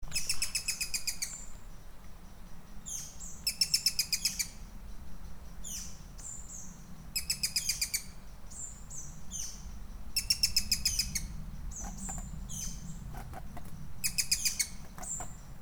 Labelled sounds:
Brown-breasted Bamboo Tyrant (Hemitriccus obsoletus)
- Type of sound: song
- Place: Sao Francisco de Paula National Forest, Brazil
- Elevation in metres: 900
- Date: 2015-05-31 17:00
- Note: Bird perched on a leafless tree, aprox 3m height, vocalizing and jumping from branch to branch (on the same tree) when it's possible to hear it's wing beating